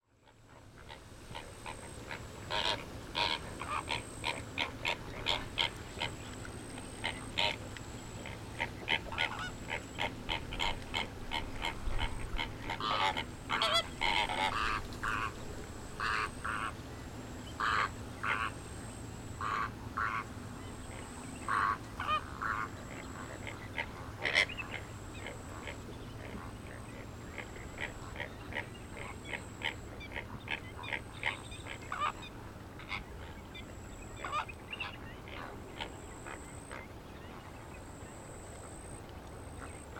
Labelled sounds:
Greater Flamingo (Phoenicopterus roseus)
- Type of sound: call
- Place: Al Wathba Wetland Reserve, United Arab Emirates
- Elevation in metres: 20
- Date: 2021-12-11 17:00